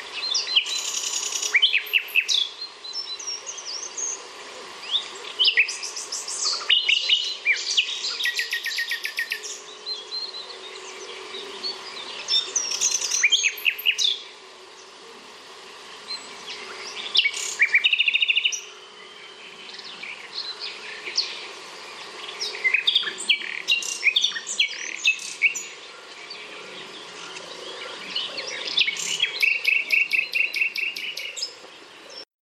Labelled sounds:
Common Nightingale (Luscinia megarhynchos)
- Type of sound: song